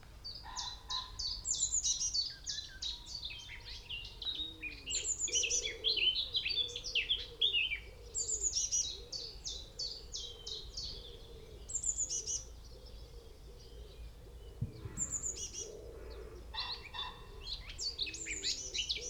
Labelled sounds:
Eurasian Blackcap (Sylvia atricapilla)
- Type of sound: song